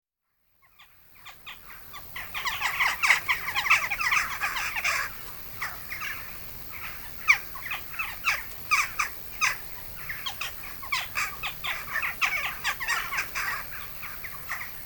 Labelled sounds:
Western Jackdaw (Coloeus monedula)
- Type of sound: call, song
- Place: Parc Naturel régional du Luberon (near Cadenet), Vaucluse, Provence-Alpes-Côte d'Azur, France
- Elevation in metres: 160
- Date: 2012-08-02 10:30
- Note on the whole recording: group of coloeus in trees. DPA 4060-Nagra BB+